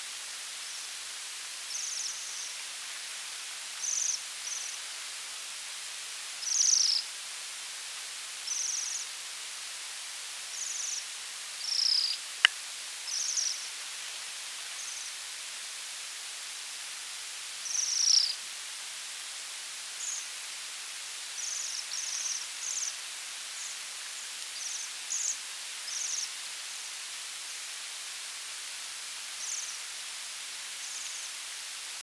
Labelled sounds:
Bohemian Waxwing (Bombycilla garrulus)
- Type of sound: call
- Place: Belly River Trail, GNP, Glacier County, Montana, United States
- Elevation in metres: 1500
- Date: 2017-10-27 15:36